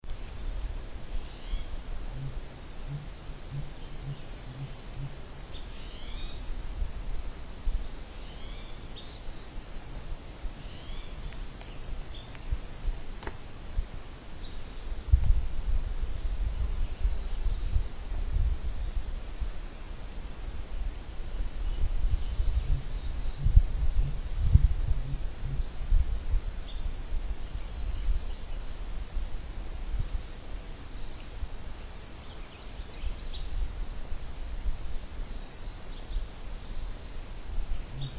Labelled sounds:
Sooty Grouse (Dendragapus fuliginosus)
- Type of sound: song
- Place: Mesachie Lake, Vancouver Island, British Columbia, Canada
- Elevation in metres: 160
- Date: 2012-06-02 14:00